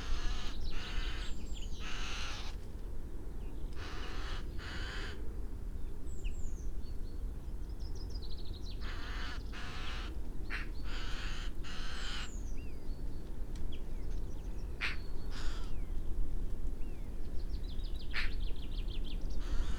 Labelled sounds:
Eurasian Magpie (Pica pica)